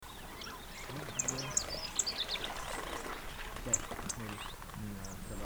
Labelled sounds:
Grey-headed Silverbill (Spermestes griseicapilla)
- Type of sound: call
- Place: Yabello - Arero Road, 27 km east of Yabello, Ethiopia
- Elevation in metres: 1500
- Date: 2015-01-07 18:15
- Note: natural vocalization; calls from a flock of four birds flying away in dense thornscrub